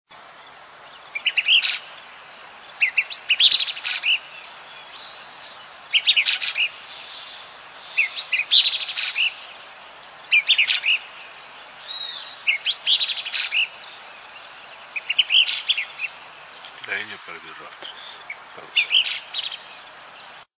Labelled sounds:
Small-billed Elaenia (Elaenia parvirostris)
- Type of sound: song
- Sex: female, male
- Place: La Majadita, Valle Fértil, San Juan, Argentina
- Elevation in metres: 1100
- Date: 1999-01-11 06:30
- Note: Dawn vocalizations of a pair of elaenias, perched on Celtis tala trees